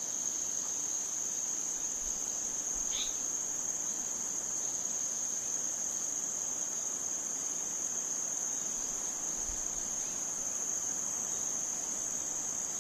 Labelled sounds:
Japanese Paradise Flycatcher (Terpsiphone atrocaudata)